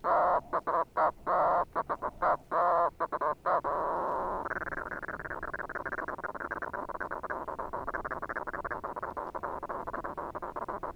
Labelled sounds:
Slender-billed Prion (Pachyptila belcheri)
- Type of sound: song